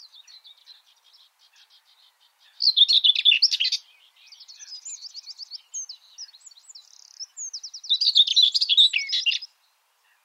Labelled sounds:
Common Whitethroat (Curruca communis)
- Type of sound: song